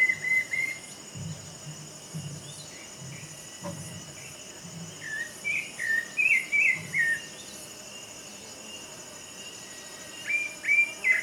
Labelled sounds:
Pale-breasted Thrush (Turdus leucomelas)
- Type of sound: song